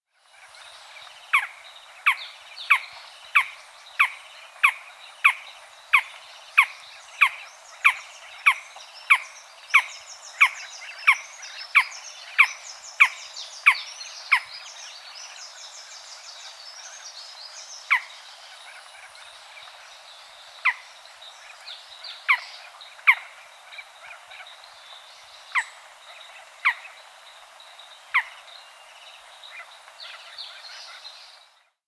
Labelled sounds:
Rufous-vented Tapaculo (Scytalopus femoralis)
- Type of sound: song
- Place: Abra Patricia road, San Martín, Peru
- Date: 2007-12-29 06:45
- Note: ID certainty 100%. (Archiv. tape 523 side A track 73 seq. A)